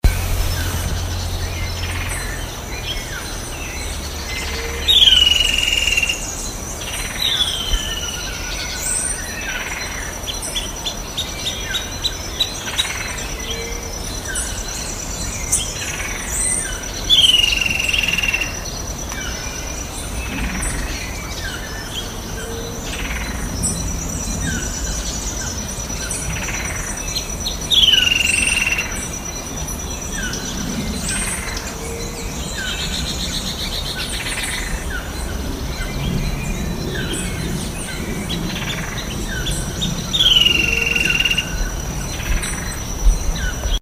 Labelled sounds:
Streak-headed Woodcreeper (Lepidocolaptes souleyetii)
- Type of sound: song
- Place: Arenal Observatory Lodge, Fortuna, Costa Rica
- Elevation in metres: 750
- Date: 2016-07-26 07:00
- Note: Climbing up a dead tree in a manicured garden and foraging about 30ft from me. Another SH Woodcreeper sings in background. Amplified with Audacity